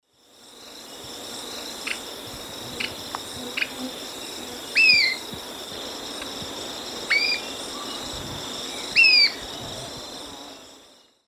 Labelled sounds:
Maranon Spinetail (Synallaxis maranonica)
- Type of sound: call
- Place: Zamora-Chinchipe: Chito, Ecuador
- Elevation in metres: 1000
- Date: 2001-05-27 15:25